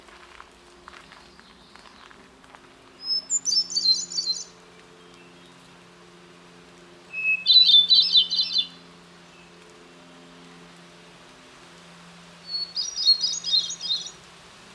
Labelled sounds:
Hermit Thrush (Catharus guttatus)
- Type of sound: song
- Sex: male
- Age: adult
- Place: Temple, Hillsborough County, New Hampshire, United States
- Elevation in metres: 600
- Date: 2021-07-16 09:30